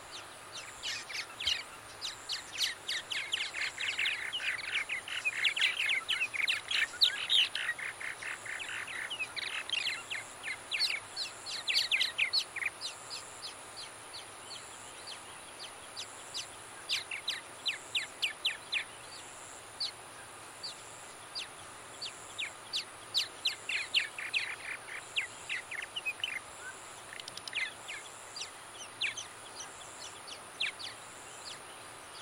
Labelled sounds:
Purple Martin (Progne subis)